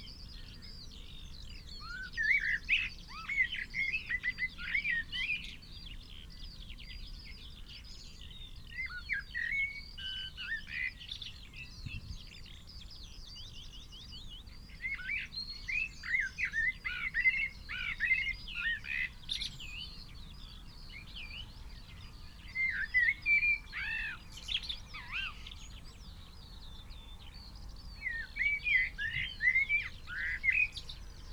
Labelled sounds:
Common Blackbird (Turdus merula)